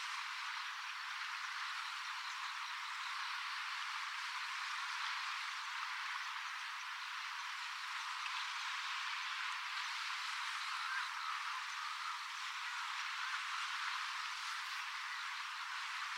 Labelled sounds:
Swinhoe's Storm Petrel (Hydrobates monorhis)